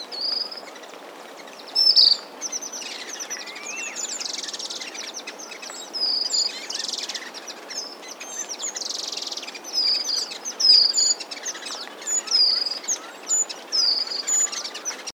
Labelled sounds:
Brown-throated Fulvetta (Fulvetta ludlowi)
- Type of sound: call